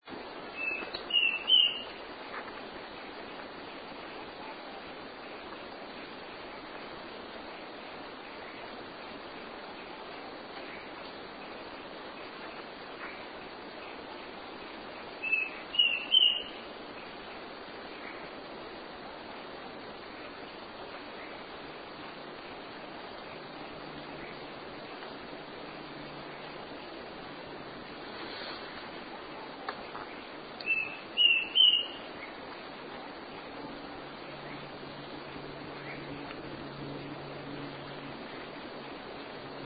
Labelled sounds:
Cundinamarca Antpitta (Grallaria kaestneri)
- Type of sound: song
- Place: Colombia, Meta, Calvario, Sendero del Oso
- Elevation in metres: 1900
- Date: 2011-05-07 16:30